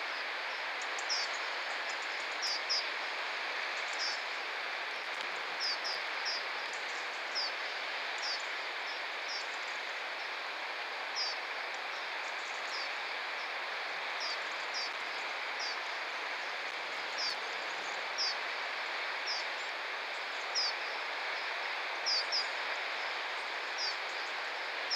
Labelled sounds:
Dunnock (Prunella modularis)
- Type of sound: call